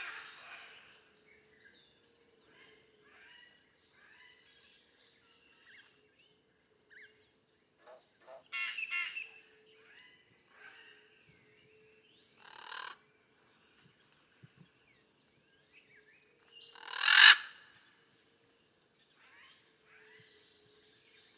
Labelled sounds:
Military Macaw (Ara militaris)
- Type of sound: call